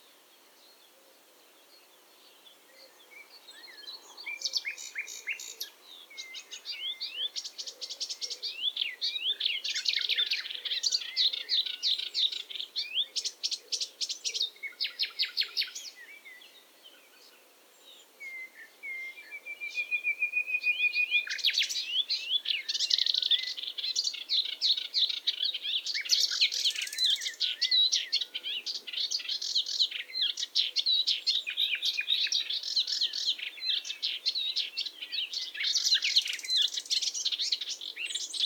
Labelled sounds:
Melodious Warbler (Hippolais polyglotta)
- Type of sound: song